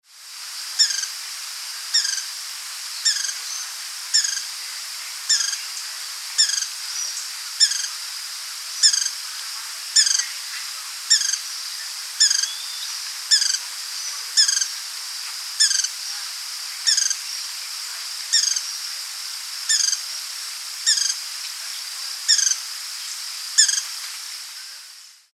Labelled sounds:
Brazilian Ruby (Clytolaema rubricauda)
- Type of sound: song
- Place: PN Itatiaia-Hotel Simon, Rio de Janeiro, Brazil
- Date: 2004-02-24